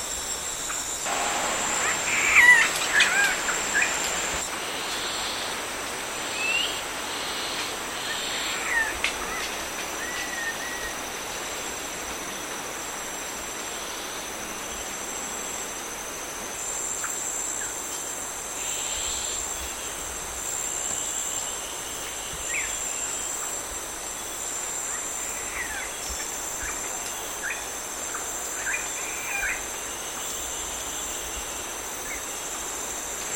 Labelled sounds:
Raffles's Malkoha (Rhinortha chlorophaea)
- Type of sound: call